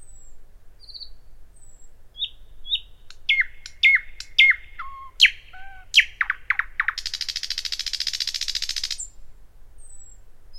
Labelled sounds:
Thrush Nightingale (Luscinia luscinia)
- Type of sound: song